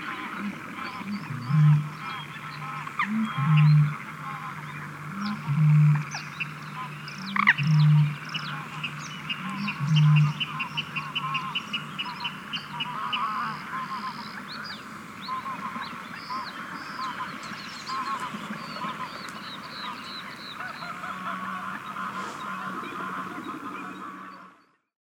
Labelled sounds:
Eurasian Bittern (Botaurus stellaris)
- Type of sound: call